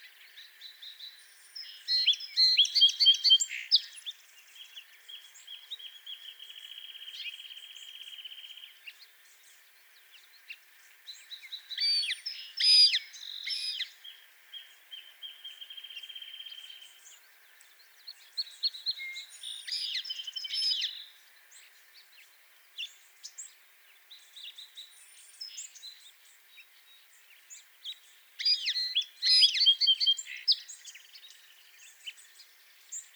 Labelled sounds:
Northern Harrier (Circus hudsonius)
- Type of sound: call